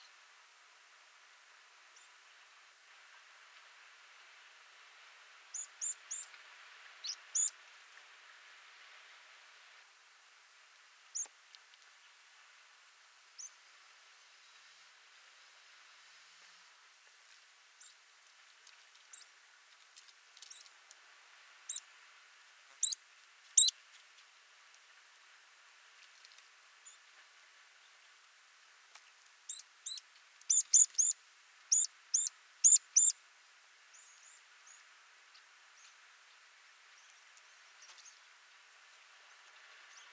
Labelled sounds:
European Rock Pipit (Anthus petrosus)